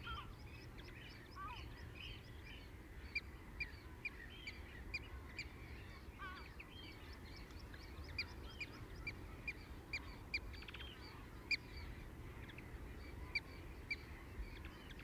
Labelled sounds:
Eurasian Oystercatcher (Haematopus ostralegus)
- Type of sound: call